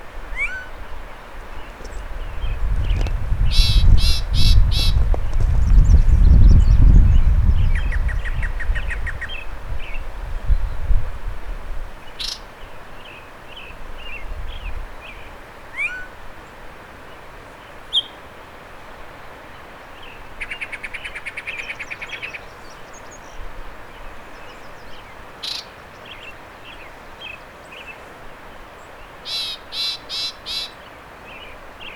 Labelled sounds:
Yellow-breasted Chat (Icteria virens)
- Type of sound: song